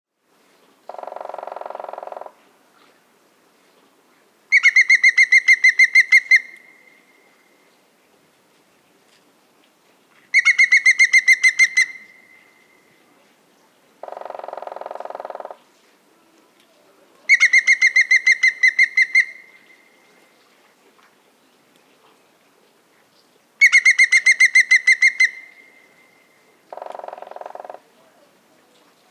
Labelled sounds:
Levaillant's Woodpecker (Picus vaillantii)
- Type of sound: song
- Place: Oukaimeden, Morocco
- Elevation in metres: 2600
- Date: 2014-03-13 17:00